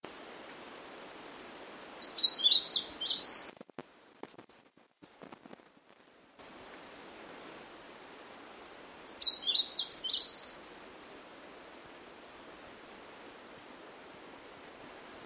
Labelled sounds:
Timor Leaf Warbler (Phylloscopus presbytes)
- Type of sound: song
- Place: Mt Manucocco, Atauro Island, East Timor
- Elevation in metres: 850
- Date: 2014-03-20 10:00
- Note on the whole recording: Previously uploaded as AV19336 on Project Avocet. Subspecies uncertain